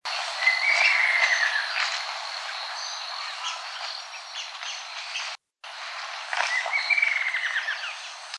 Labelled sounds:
Rufous-margined Antwren (Herpsilochmus rufimarginatus)
- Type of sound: song
- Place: Reserva Sooretama, Espirito Santo, Brazil
- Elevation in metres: 80
- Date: 2004-09-10 00:00